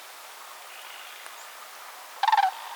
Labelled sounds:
Sandhill Crane (Antigone canadensis)
- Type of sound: call
- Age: adult
- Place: NW Rentenaar Rd, Sauvie Island, Columbia County, Oregon, United States
- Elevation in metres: 0
- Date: 2021-01-17 13:56